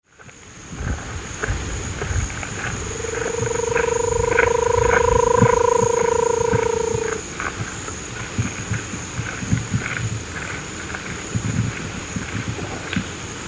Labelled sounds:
West Peruvian Screech Owl (Megascops roboratus)
- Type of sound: song
- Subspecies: pacificus
- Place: Guayas: Colinas de Engunga, Ecuador
- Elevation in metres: 300
- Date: 1995-12-06 19:15